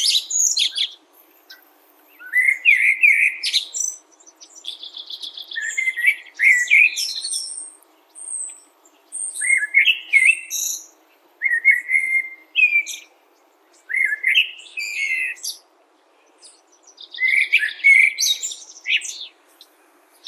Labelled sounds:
Common Blackbird (Turdus merula)
- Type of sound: song